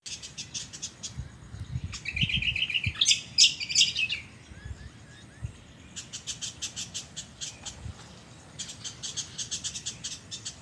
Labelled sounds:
Brown Honeyeater (Lichmera indistincta)
- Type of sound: dawn song
- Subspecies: indistincta
- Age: adult
- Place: Charles Darwin University, Darwin Municipality, Northern Territory, Australia
- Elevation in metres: 10
- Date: 2021-05-10 06:17